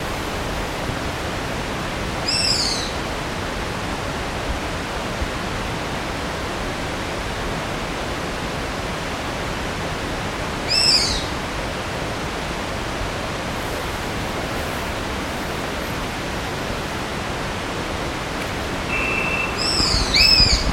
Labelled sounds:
Javan Scops Owl (Otus angelinae)
- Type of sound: song
- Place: Gunug Gede National Park (camp1 to camp2), java, Indonesia
- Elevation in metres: 2300
- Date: 2023-04-04 04:57